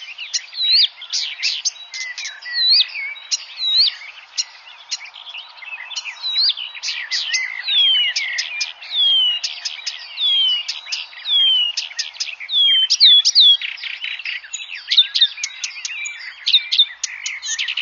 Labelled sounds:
Blyth's Reed Warbler (Acrocephalus dumetorum)